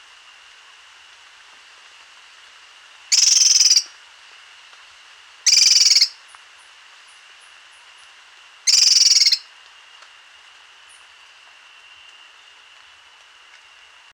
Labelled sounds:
Brown-rumped Tapaculo (Scytalopus latebricola)
- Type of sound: call